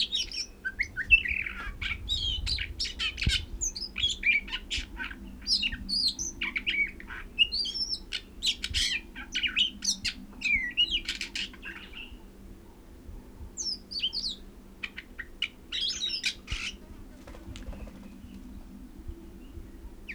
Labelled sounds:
Mocking Cliff Chat (Thamnolaea cinnamomeiventris)
- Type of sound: call